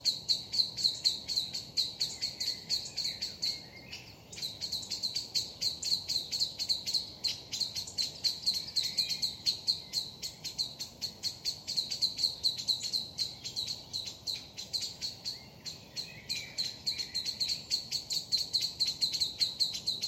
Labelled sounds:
Common Blackbird (Turdus merula)
- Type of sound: alarm call
- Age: adult
- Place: Rosendals slott, brofästet, Sweden
- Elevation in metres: 20
- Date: 2021-06-14 07:30
- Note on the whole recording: Recording has been shortened.Two birds are giving alarmcalls,maybe because of an owl?